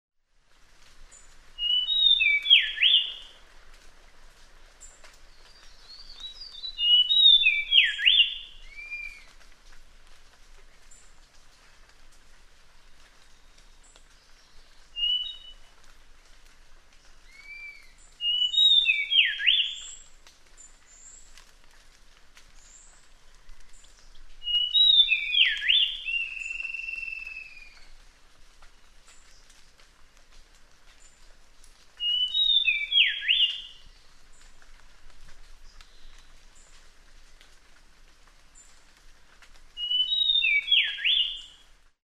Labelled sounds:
Spot-breasted Wren (Pheugopedius maculipectus)
- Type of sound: song
- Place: PN Tikal, Petén, Guatemala
- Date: 2024-02-19 07:00